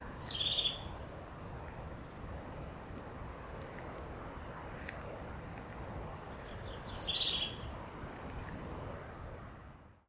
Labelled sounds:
European Crested Tit (Lophophanes cristatus)
- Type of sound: song
- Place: Berlin, Berlin, Germany
- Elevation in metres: 70
- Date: 2008-04-30 00:00